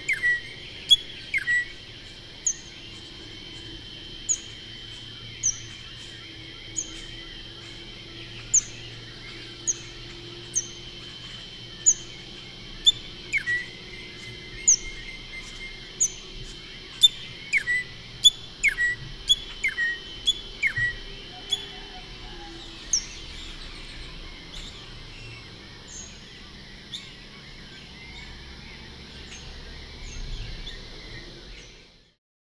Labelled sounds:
Melodious Blackbird (Dives dives)